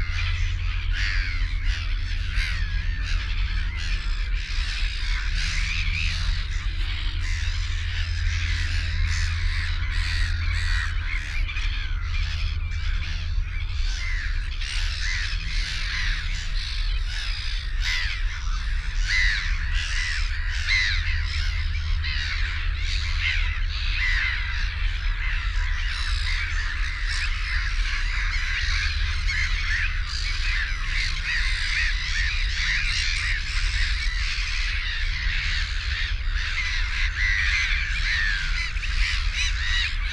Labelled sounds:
Black-headed Gull (Chroicocephalus ridibundus)
- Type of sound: call